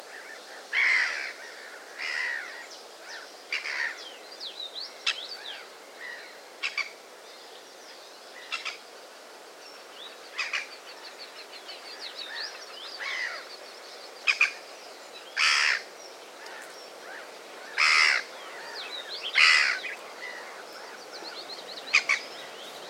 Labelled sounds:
Black-headed Gull (Chroicocephalus ridibundus)
- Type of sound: call
- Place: Vorpommern-Greifswald (near Bugewitz), Mecklenburg-Vorpommern, Germany
- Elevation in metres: 0
- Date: 2022-06-09 20:00